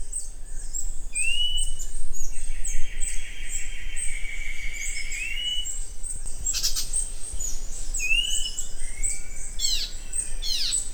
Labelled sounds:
Tawny-faced Gnatwren (Microbates cinereiventris)
- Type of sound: song
- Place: Santa Fé, Provincia de Veraguas, Panama
- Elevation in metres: 600
- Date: 2019-02-22 08:03